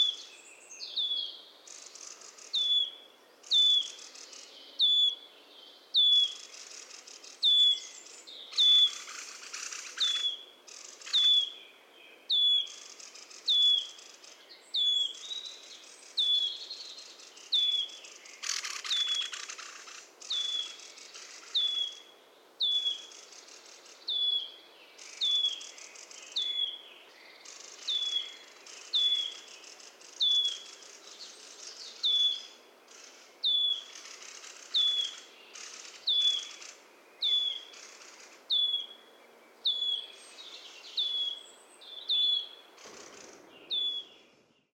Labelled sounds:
Wood Warbler (Phylloscopus sibilatrix)
- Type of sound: call